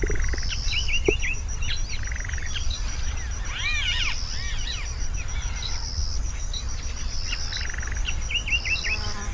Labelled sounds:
Northern Fiscal (Lanius humeralis)
- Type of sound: song
- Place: Chikuni, Bangweulu, Zambia
- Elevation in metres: 1200
- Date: 2015-07-10 15:00
- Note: Vibrating wings while singing. A few birds together